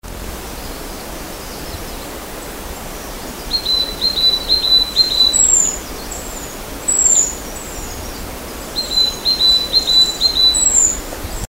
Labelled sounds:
Green-backed Tit (Parus monticolus)
- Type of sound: song
- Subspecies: monticolus
- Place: Bhowali, Uttarakhand, India
- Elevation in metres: 2500
- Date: 2011-02-28